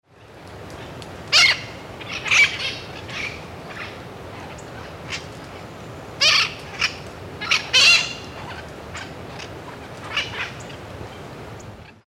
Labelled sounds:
Mitred Parakeet (Psittacara mitratus)
- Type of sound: call
- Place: Jujuy: PN Calilegua, 3 km W monolith, Argentina
- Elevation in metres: 1550
- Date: 2000-01-25 17:00
- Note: Feeding on Celtis fruit. Tape ref. (B 675-680)